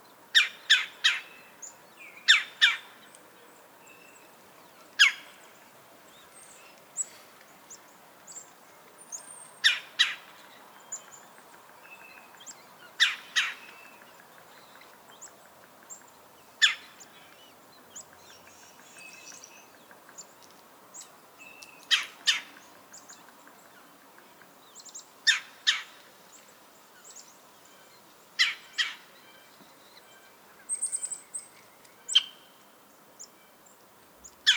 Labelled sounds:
Red-bellied Woodpecker (Melanerpes carolinus)
- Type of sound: call